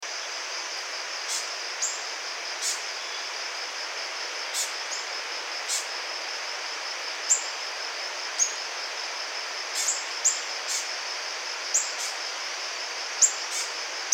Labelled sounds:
Blue-cheeked Flowerpecker (Dicaeum maugei)
- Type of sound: call
- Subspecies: neglectum
- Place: Gunung Rinjani, above Senaru, Lombok, West Nusa Tenggara, Indonesia
- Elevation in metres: 550
- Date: 2012-11-12 07:08